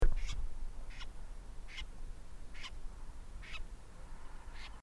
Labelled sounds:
Common Snipe (Gallinago gallinago)
- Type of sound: flight call
- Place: Clumlie Junction (North-bound) (near Dunrossness), Shetland Islands, Scotland, United Kingdom
- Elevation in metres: 0
- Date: 2021-09-11 11:00
- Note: Calls from two birds flying over